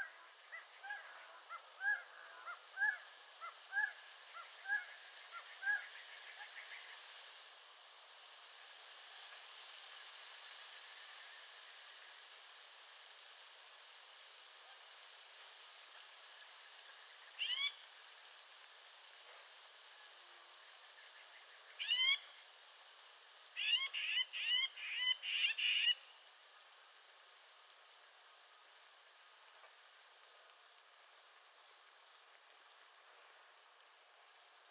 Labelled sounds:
Loggerhead Shrike (Lanius ludovicianus)
- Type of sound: call